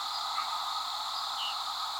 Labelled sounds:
Wood Thrush (Hylocichla mustelina)
- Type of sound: nocturnal flight call
- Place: Hazen St. 2 WB (near Norwich), Windsor County, Vermont, United States
- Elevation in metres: 170
- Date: 2022-09-24 22:30